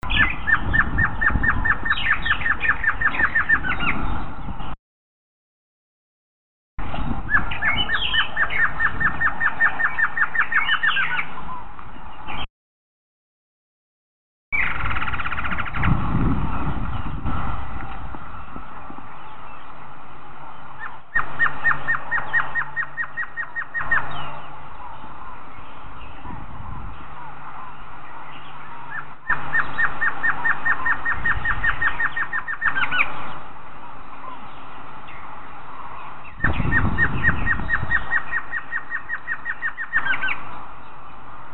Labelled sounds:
Black-crested Antshrike (Sakesphorus canadensis)
- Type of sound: song
- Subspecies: paraguanae
- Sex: male
- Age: adult
- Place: La Vela De Coro (near Tatarata), Colina, Falcón, Venezuela
- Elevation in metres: 40
- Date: 2019-01-11 08:00
- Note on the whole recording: Hormiguero Copetón Adulto